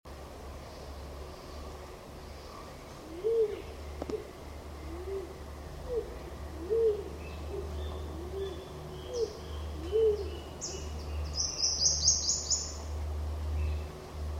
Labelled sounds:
Rose-crowned Fruit Dove (Ptilinopus regina)
- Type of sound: call
- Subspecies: regina
- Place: Cassowary House, Kuranda, Queensland, Australia
- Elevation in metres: 360
- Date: 2015-10-14 08:00